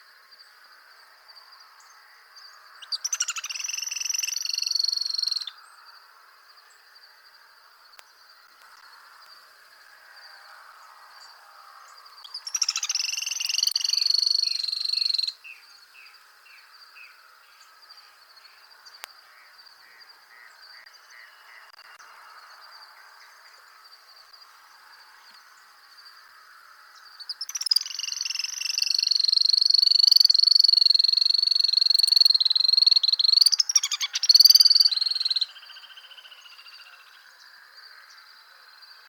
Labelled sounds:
Lark-like Brushrunner (Coryphistera alaudina)
- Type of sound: song